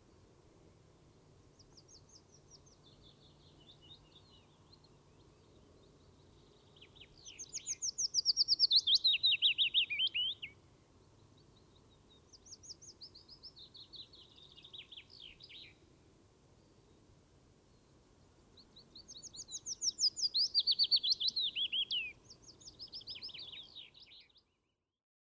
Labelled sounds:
Willow Warbler (Phylloscopus trochilus)
- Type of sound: song